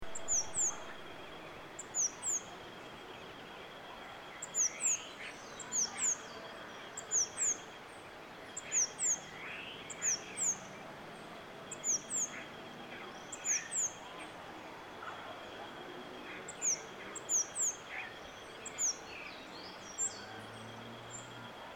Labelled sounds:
Chestnut-vented Conebill (Conirostrum speciosum)
- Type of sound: song
- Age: adult
- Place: Foz do Iguaçu, Foz do Iguaçu, Paraná, Brazil
- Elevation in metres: 180
- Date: 2020-09-20 06:35